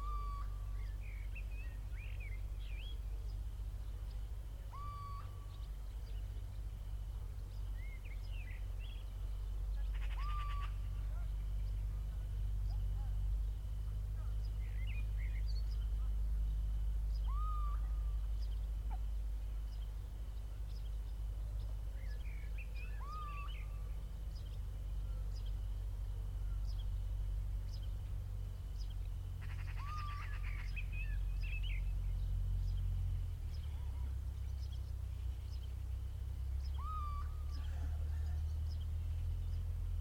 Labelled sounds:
Little Owl (Athene noctua)
- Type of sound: call